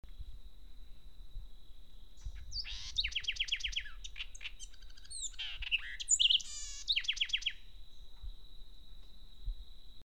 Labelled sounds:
House Wren (Troglodytes aedon)
- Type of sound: song
- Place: Bosque de los Niños, Grecia, Costa Rica
- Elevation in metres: 1700
- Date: 2009-04-14